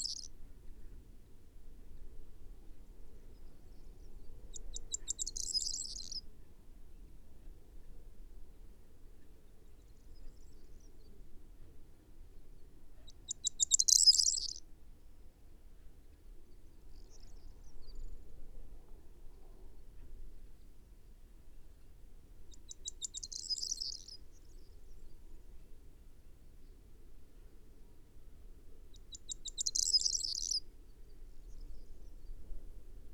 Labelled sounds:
Corn Bunting (Emberiza calandra)
- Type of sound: song